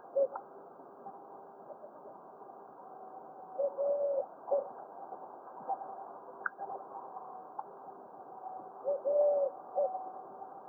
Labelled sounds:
Eurasian Collared Dove (Streptopelia decaocto)
- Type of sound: song